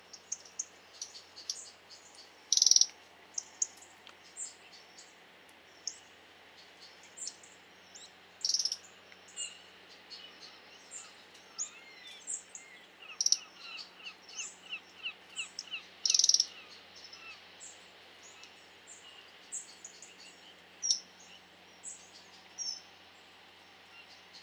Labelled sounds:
Red-breasted Flycatcher (Ficedula parva)
- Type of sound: call
- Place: Arrondissement de Quimper (near Île-de-Sein), Finistère, Bretagne, France
- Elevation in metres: 10
- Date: 2023-10-08 19:00